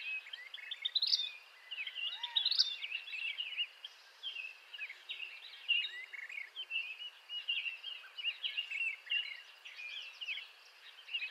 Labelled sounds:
Vermilion Flycatcher (Pyrocephalus obscurus)
- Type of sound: dawn song